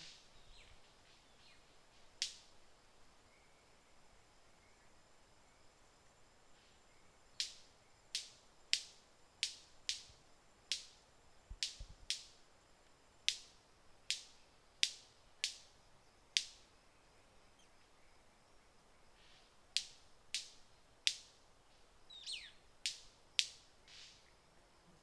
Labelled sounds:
White-collared Manakin (Manacus candei)